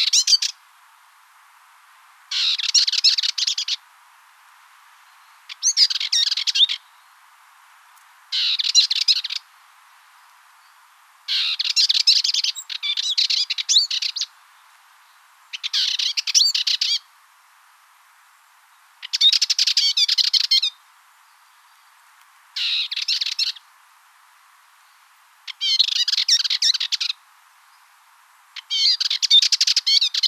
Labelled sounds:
Dartford Warbler (Curruca undata)
- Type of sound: song